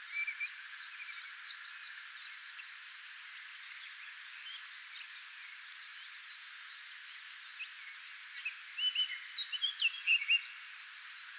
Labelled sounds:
Great Tit (Parus major)
- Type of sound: call